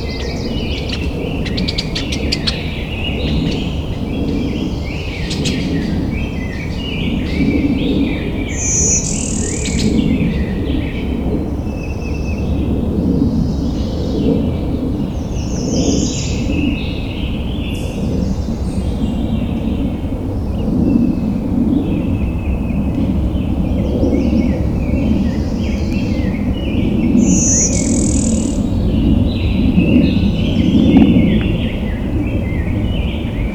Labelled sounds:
Blue-winged Warbler (Vermivora cyanoptera)
- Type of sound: song